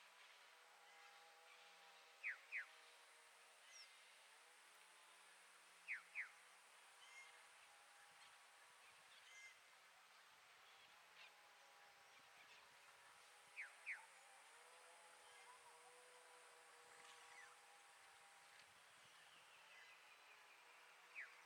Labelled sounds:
Black-chested Jay (Cyanocorax affinis)
- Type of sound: call
- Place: Colosó, Sucre, Colombia
- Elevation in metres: 130
- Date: 2017-02-17 17:30
- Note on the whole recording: Gallery forest. Recording filtered